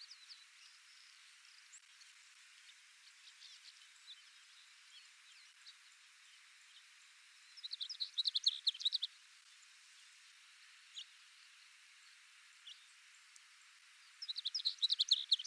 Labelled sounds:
Bell's Sparrow (Artemisiospiza belli)